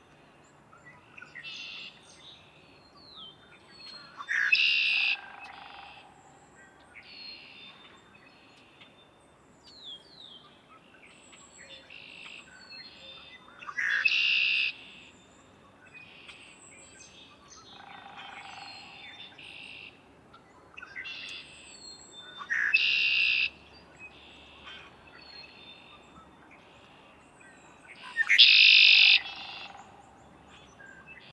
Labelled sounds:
Red-winged Blackbird (Agelaius phoeniceus)
- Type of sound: call